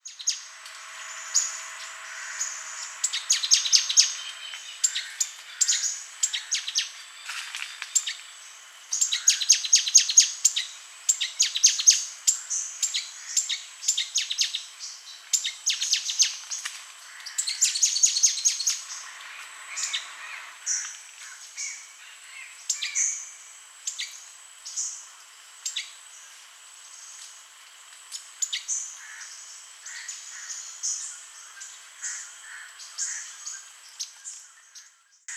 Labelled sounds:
Copper-throated Sunbird (Leptocoma calcostetha)
- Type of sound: call, subsong
- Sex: female
- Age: adult
- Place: Ketam Quarry, Singapore
- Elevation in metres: 10
- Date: 2020-11-26 10:00